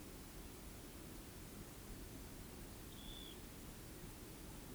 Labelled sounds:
Dunlin (Calidris alpina)
- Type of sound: nocturnal flight call
- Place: Great Britain (near Ulverston), Cumbria, England, United Kingdom
- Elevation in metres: 20
- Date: 2020-08-08 03:52